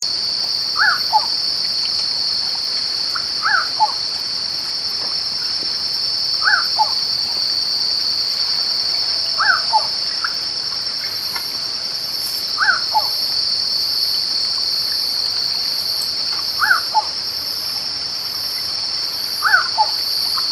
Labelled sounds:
Sungrebe (Heliornis fulica)
- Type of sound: song
- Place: Setor Samambaia, mata seca, perto da UFG-Agronomia, Goiânia-Goiás, Brazil
- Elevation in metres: 750
- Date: 2019-04-09 5:47